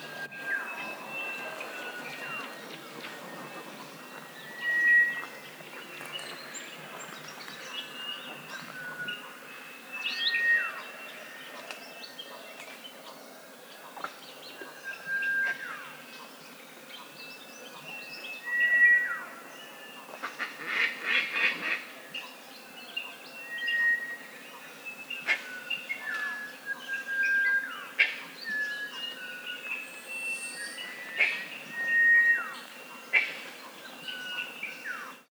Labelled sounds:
White-thighed Hornbill (Bycanistes albotibialis)
- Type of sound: call